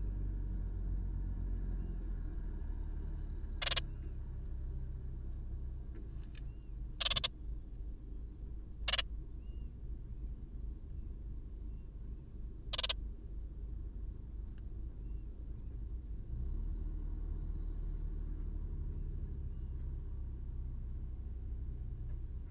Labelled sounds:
Streak-backed Oriole (Icterus pustulatus)
- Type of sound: call